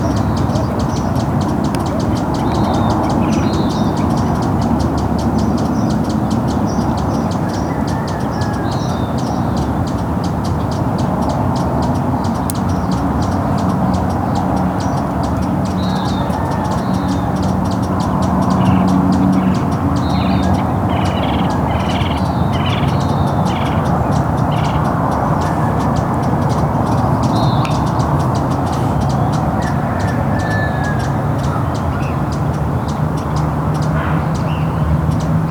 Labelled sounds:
Violet-crowned Hummingbird (Leucolia violiceps)
- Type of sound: call
- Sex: male
- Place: Parque Estatal Cerro Punhuato, Mexico
- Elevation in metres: 2200
- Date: 2012-05-01 11:30
- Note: Subtropical Dry Shrubland. Male perched in a shrub